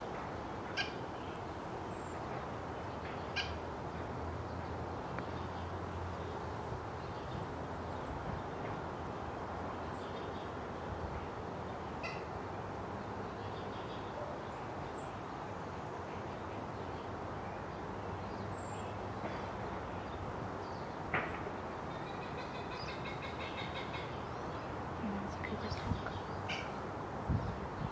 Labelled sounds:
Cooper's Hawk (Accipiter cooperii)
- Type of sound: call
- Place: Swan Lake, Victoria, Canada
- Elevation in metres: 10
- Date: 2022-04-14 12:00
- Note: Recording extracted from camera video Canon EOSM 100. Bird standing on the tree with a nest around the area